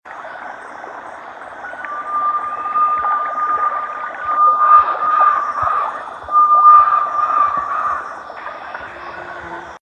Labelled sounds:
Great Tinamou (Tinamus major)
- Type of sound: song
- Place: Igarapé Chandless-chá, Parque Estadual Chandless, Manuel Urbano, Acre, Brazil
- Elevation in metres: 220
- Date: 2008-02-20 18:16
- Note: DCB 606-4b